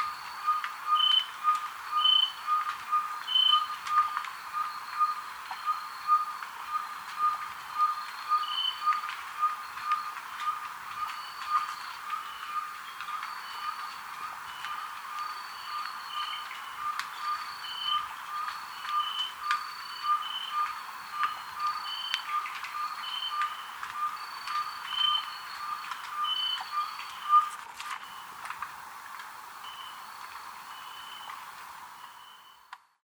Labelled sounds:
Cloud-forest Pygmy Owl (Glaucidium nubicola)
- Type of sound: song